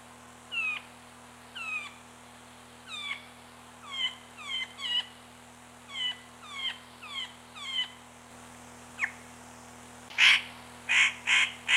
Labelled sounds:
Spotted Nutcracker (Nucifraga caryocatactes)